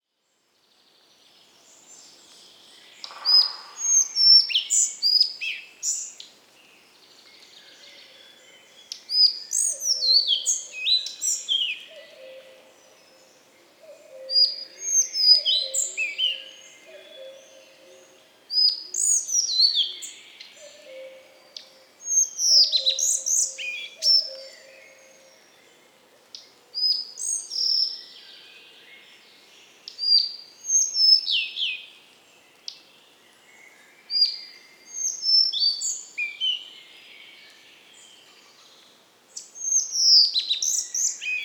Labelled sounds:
Collared Flycatcher (Ficedula albicollis)
- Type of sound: song
- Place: Tychy, Mikołów County, śląskie, Poland
- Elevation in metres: 300
- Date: 2022-05-14 08:31